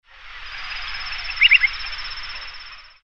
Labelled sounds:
Upland Sandpiper (Bartramia longicauda)
- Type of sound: call
- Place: San Javier-Arroceras Carlen, Santa Fe, Argentina
- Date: 2006-12-15